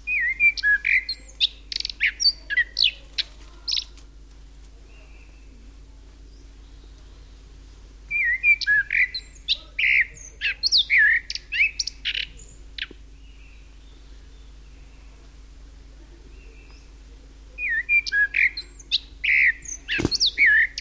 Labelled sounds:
Sichuan Thrush (Zoothera griseiceps)
- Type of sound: song